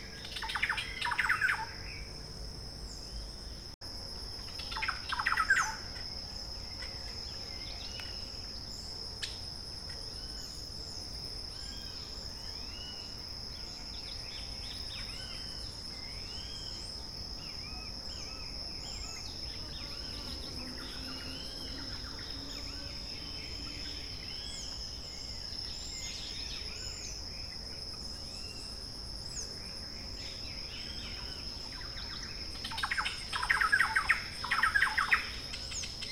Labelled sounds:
Thrush-like Wren (Campylorhynchus turdinus)